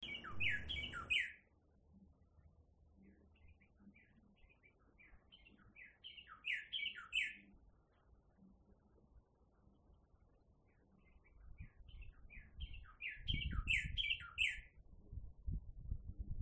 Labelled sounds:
White-browed Robin-Chat (Cossypha heuglini)
- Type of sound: call, song
- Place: Nyambadwe, Blantyre, Southern Region, Malawi
- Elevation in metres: 1100
- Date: 2018-03-12 18:30
- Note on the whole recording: Two birds calling. First bird moved to new perch after a short while